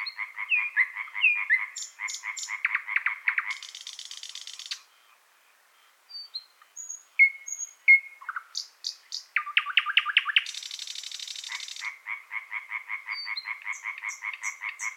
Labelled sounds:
Thrush Nightingale (Luscinia luscinia)
- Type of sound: song